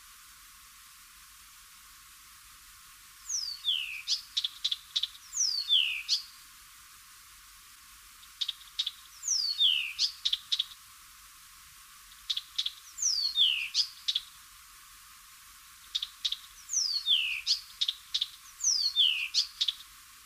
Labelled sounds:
Blyth's Reed Warbler (Acrocephalus dumetorum)
- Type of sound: song